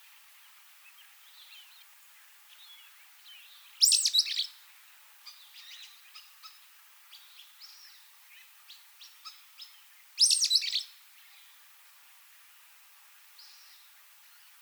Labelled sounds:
Sulphur-bellied Flycatcher (Myiodynastes luteiventris)
- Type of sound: song